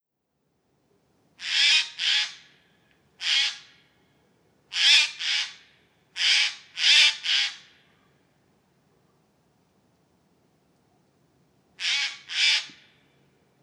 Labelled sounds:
Eurasian Jay (Garrulus glandarius)
- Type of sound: call
- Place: Bullmark, Umeå Municipality, Västerbotten County, Sweden
- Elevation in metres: 70
- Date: 2022-11-16 13:00